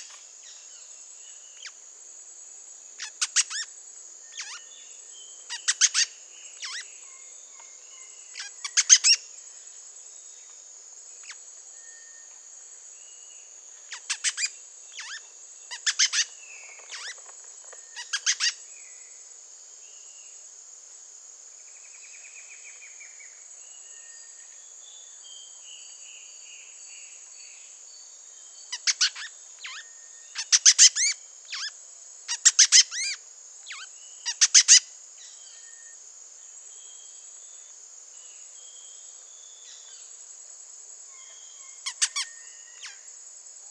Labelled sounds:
Brown Nunlet (Nonnula brunnea)
- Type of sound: call